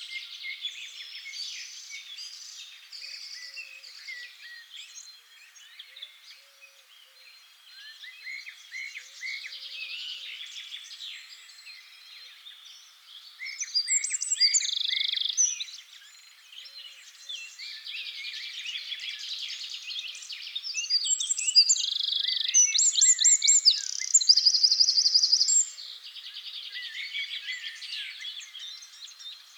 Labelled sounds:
Eurasian Wren (Troglodytes troglodytes)
- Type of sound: song